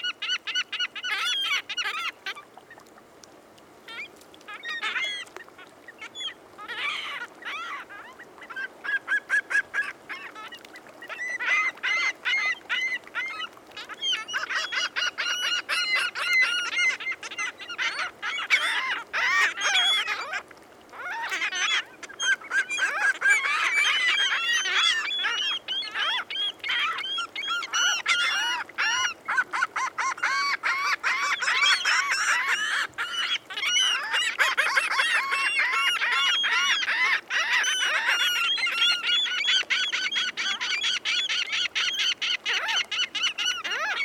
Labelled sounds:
Laughing Gull (Leucophaeus atricilla)
- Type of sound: call